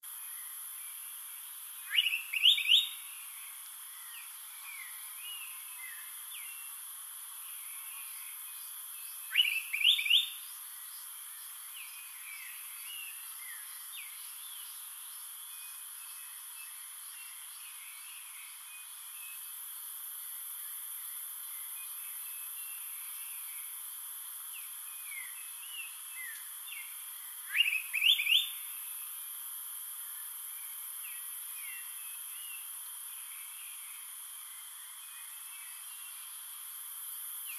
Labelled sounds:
Helmeted Manakin (Antilophia galeata)
- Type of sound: song
- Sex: male
- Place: Serra do Cipo, Minas Gerais, Brazil
- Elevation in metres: 950
- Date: 2016-09-28 16:30